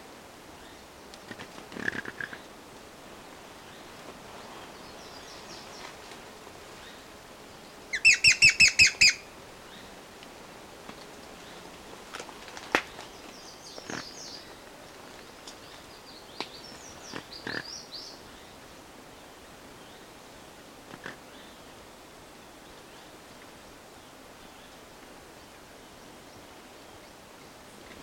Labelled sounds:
Black-throated Tody-Tyrant (Hemitriccus granadensis)
- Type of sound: song